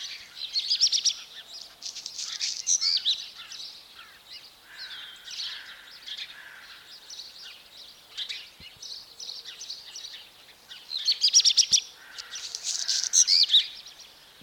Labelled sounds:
Black Redstart (Phoenicurus ochruros)
- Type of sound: song